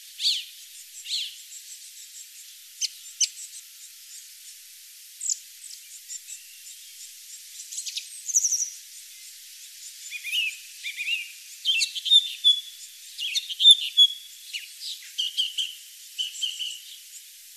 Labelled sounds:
Song Thrush (Turdus philomelos)
- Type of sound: song